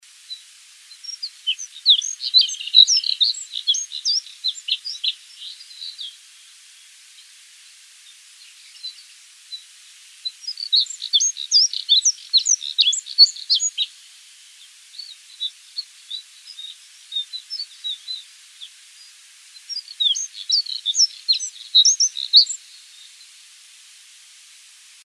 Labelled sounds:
Moussier's Redstart (Phoenicurus moussieri)
- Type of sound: song
- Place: Oued Massa, Morocco
- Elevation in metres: 20
- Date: 2011-04-14